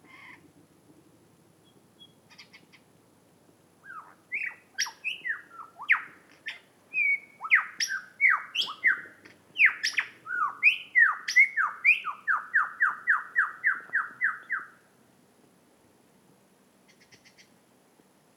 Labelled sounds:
Superb Lyrebird (Menura novaehollandiae)
- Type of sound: song